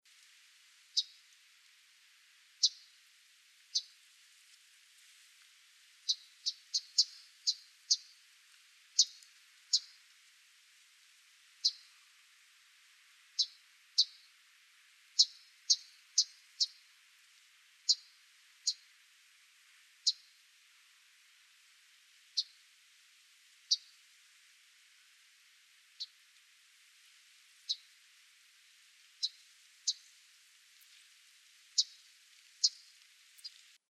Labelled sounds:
Common Yellowthroat (Geothlypis trichas)
- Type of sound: call
- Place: Arroyo San Jacinto, Baja California Sur, Mexico
- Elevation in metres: 5
- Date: 2019-02-19 10:27
- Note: calls of wintering bird